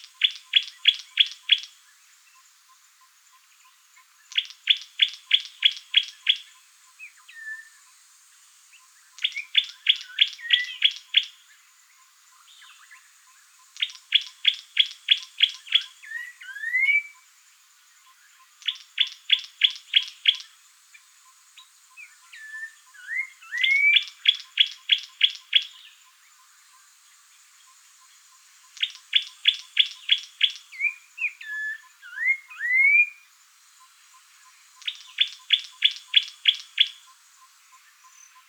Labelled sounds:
Tanzanian Illadopsis (Illadopsis distans)